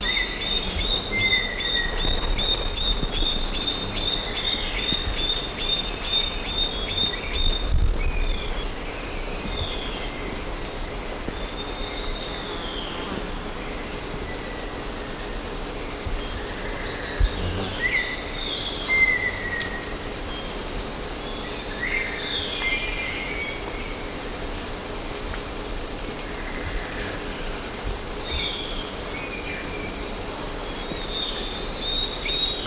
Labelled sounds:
Pied Puffbird (Notharchus tectus)
- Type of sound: song
- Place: Noel Kempff Mercado National Park, Huanchaca Dos, Bolivia
- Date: 2002-12-06
- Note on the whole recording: Distance to mike: 35 m. Recording (but not sound of interest) edited. series of three songs, first and last slight truncated. Habitat: Evergreen lowland forest, Gallery forest. Ref: NKM05B95